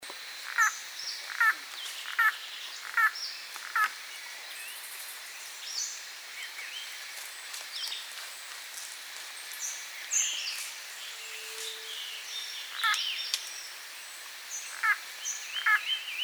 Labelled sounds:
Rio de Janeiro Antbird (Cercomacra brasiliana)
- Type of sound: song
- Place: Boa Nova, Wet Forest, state of Bahia, Brazil
- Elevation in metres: 700
- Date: 2013-01-26 14:00
- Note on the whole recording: Response to very little playback from a male (same individual as in XC122961) about 4m up in dense vine tangle on slope in humid mata atlantica